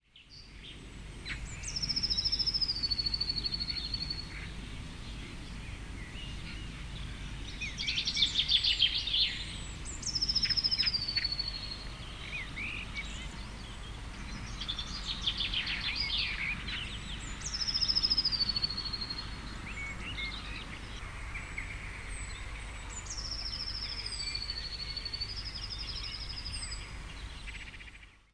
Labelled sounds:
Eurasian Blue Tit (Cyanistes caeruleus)
- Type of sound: song
- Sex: male
- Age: adult
- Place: Arrondissement d'Orléans (near Chécy), Loiret, Centre-Val de Loire, France
- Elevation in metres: 110
- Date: 2024-02-19 08:00
- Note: "long" song